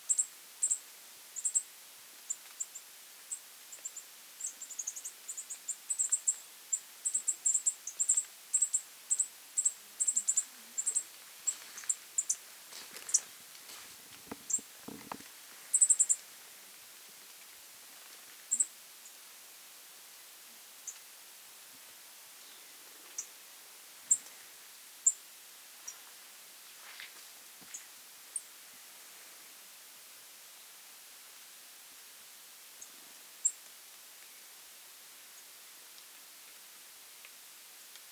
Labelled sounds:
Orange-crowned Warbler (Leiothlypis celata)
- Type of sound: call